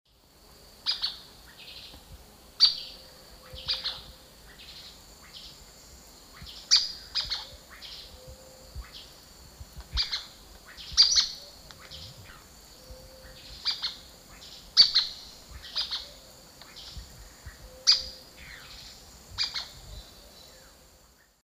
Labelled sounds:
Olive-backed Foliage-gleaner (Automolus infuscatus)
- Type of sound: call
- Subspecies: infuscatus
- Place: Sucumbíos: 'La Selva Jungle Lodge', n bank Río Napo, Ecuador
- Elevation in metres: 220
- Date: 1995-01-25